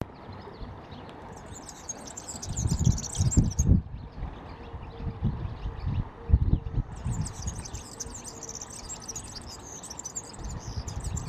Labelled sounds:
European Serin (Serinus serinus)
- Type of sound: song
- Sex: male
- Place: Mykolaivs'kyi district, Lviv Oblast, Ukraine
- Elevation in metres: 260
- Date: 2020-04-27 11:30